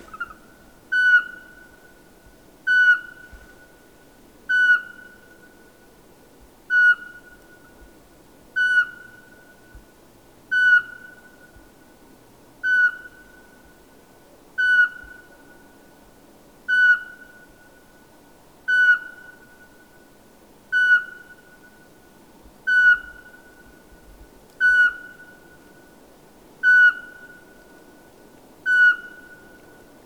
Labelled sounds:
Eurasian Pygmy Owl (Glaucidium passerinum)
- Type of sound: call, song
- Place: Gmina Gródek (near Dzierniakowo), białostocki, podlaskie, Poland
- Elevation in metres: 180
- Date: 2015-01-27 16:00